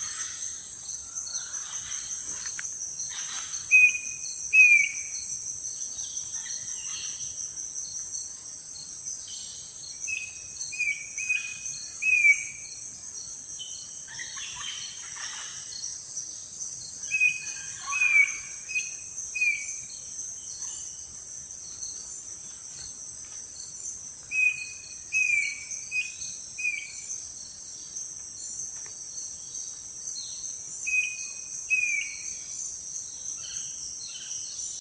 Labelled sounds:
Chestnut-backed Antbird (Poliocrania exsul)
- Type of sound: song